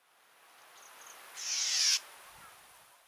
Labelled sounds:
Northern Fiscal (Lanius humeralis)
- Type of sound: call
- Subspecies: smithii
- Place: Amédékové, Lacs, Togo
- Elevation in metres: 0
- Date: 2018-07-01 16:00
- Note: Single call in flight